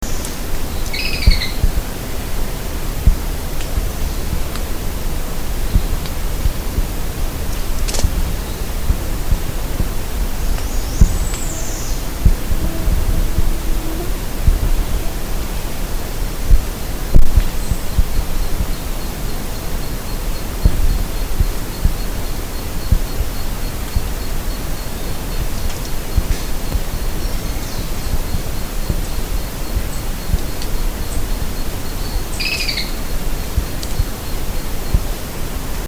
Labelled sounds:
Eye-ringed Tody-Tyrant (Hemitriccus orbitatus)
- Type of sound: song
- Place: Tijucas, Santa Catarina, Brazil
- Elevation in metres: 200
- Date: 2009-12-11